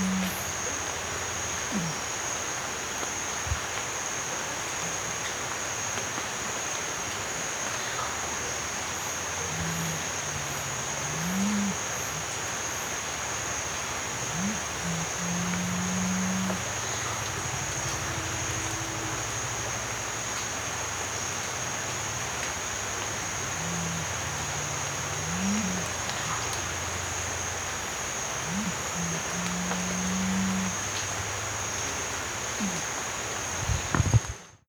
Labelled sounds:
Salvin's Curassow (Mitu salvini)
- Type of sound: song